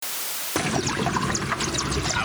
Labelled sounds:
Grey-throated Martin (Riparia chinensis)
- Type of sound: call
- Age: adult
- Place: Nyaungdon, Maubin, Ayeyarwady, Myanmar
- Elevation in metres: 0
- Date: 2017-11-18 10:30